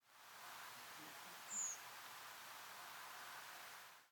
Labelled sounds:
Redwing (Turdus iliacus)
- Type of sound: nocturnal flight call
- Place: Acquapendente, Province of Viterbo, Lazio, Italy
- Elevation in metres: 400
- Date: 2023-11-07 21:00